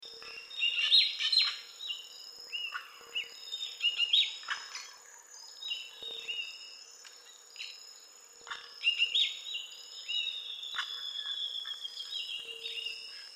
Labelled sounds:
Velvet-fronted Grackle (Lampropsar tanagrinus)
- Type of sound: call, song
- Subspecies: boliviensis
- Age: adult
- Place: RN Chuchini, Beni Department, Bolivia
- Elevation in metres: 150
- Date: 2021-11-10 07:29